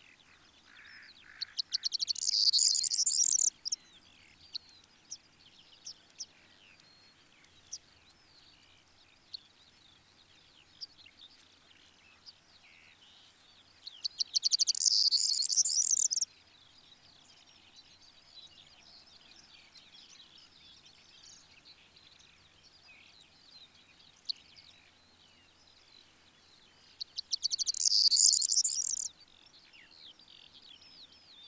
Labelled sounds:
Corn Bunting (Emberiza calandra)